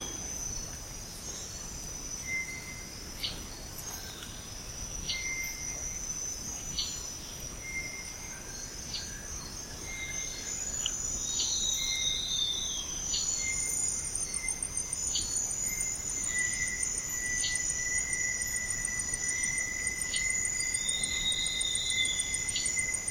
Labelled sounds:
Rusty Tinamou (Crypturellus brevirostris)
- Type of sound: song
- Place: Bois Martin, Apatou, French Guiana
- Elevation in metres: 80
- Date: 2013-09-03 18:00